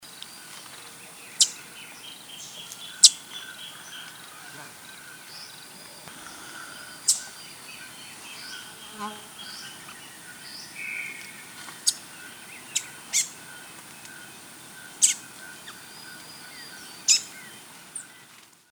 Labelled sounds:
Rufous-headed Tanager (Hemithraupis ruficapilla)
- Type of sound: call
- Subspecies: ruficapilla
- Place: Teresópolis, RJ. Canoas, Brazil
- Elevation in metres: 900
- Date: 2002-09-11 08:34